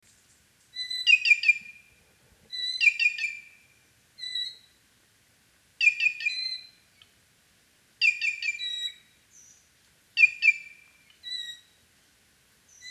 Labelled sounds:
White-naped Jay (Cyanocorax cyanopogon)
- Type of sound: alarm call, call
- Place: Lençois, Bahia. Road to Remanso, Brazil
- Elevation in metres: 480
- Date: 2019-09-08 11:30